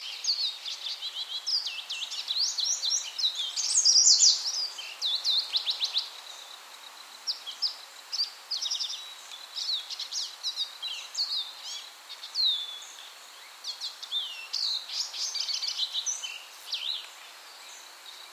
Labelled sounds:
Lesser Goldfinch (Spinus psaltria)
- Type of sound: song
- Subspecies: hesperophilus
- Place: Hassayampa River Preserve, Maricopa, Arizona, United States
- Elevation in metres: 600
- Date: 2013-04-07 11:15
- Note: Singing male mimics, in order: WESJ, VERD, CRTH, NOCA?, (brief interruption by a real singing Yellow Warbler), ATFL, VERD, CBTH, BLPH, BLPH, AMGO?, PISI, PISI, PISI, flicker sp., SPTO, SAPH, ROWR?, BEWR, AMKE, HOFI, ABTO, ATFL, vireo sp